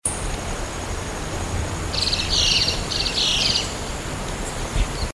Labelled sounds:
Social Flycatcher (Myiozetetes similis)
- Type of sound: call
- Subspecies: grandis
- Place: 30km SE San Lorenzo, Esmeraldas, Ecuador
- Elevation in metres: 120
- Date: 1997-07-25 17:30
- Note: Natural call duet from unseen birds in pasture